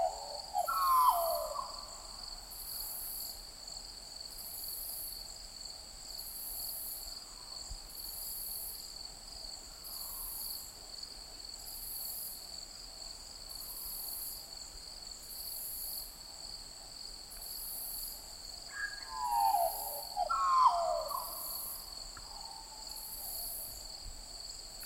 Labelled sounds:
Australian Magpie (Gymnorhina tibicen)
- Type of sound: song